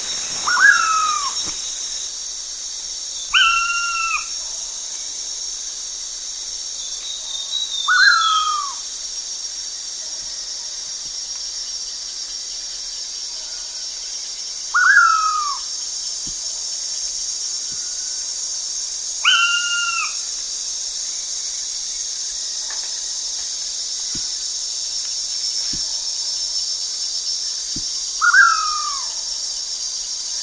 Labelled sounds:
Blue-headed Pitta (Hydrornis baudii)
- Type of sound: call, song
- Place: Borneo Rainforest Lodge, Danum Valley, Sabah, Borneo, Malaysia
- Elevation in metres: 170
- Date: 2015-04-16 09:00